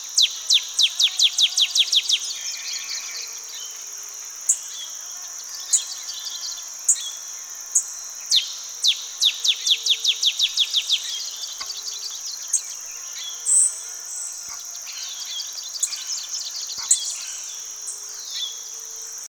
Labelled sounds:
Olive Sparrow (Arremonops rufivirgatus)
- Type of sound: song